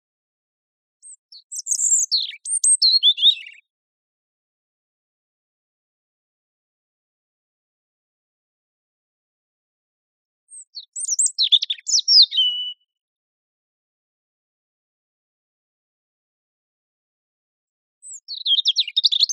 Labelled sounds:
European Robin (Erithacus rubecula)
- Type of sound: song
- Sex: male
- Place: Biebrza, Bagno Ławki (Ławki Swamp), Lower Biebrza Basin, Grobla Honczarowska, Poland
- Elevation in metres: 100
- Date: 2019-03-31 11:00